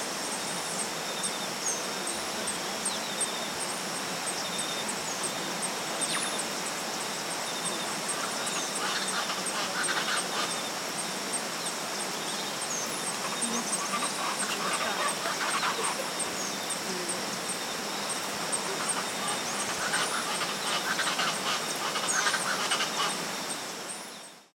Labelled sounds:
Speckled Chachalaca (Ortalis guttata)
- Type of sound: song